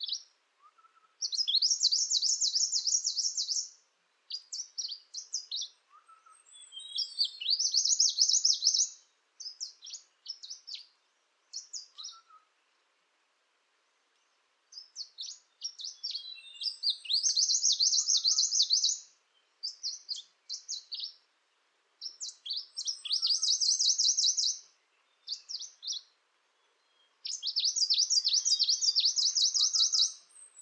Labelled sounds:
Hartert's Leaf Warbler (Phylloscopus goodsoni)